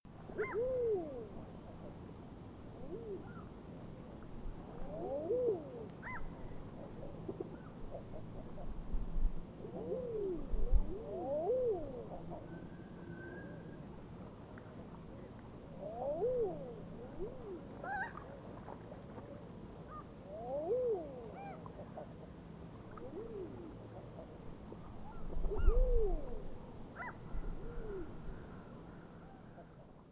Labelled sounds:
Common Eider (Somateria mollissima)
- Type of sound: song
- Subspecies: mollissima
- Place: Storøykilen, Bærum, Akershus, Norway
- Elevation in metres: 0
- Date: 2018-04-15 17:30
- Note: Several birds displaying in the fjord, fairly distant